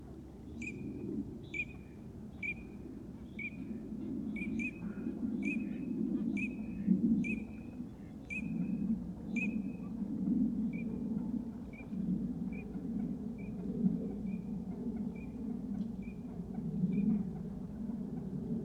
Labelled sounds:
Eurasian Teal (Anas crecca)
- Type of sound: nocturnal flight call
- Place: Arrondissement de Montbard (near Époisses), Côte-d'Or, Bourgogne-Franche-Comté, France
- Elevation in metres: 240
- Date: 2022-03-22 05:10